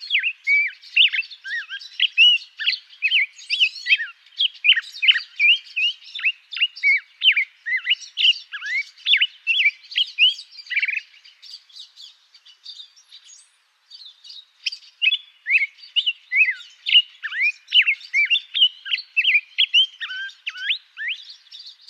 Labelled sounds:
Black-headed Grosbeak (Pheucticus melanocephalus)